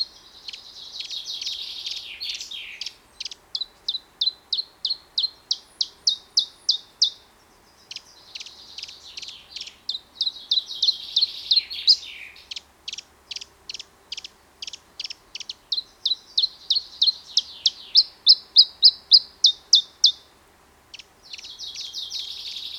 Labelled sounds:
Iberian Chiffchaff (Phylloscopus ibericus)
- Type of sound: song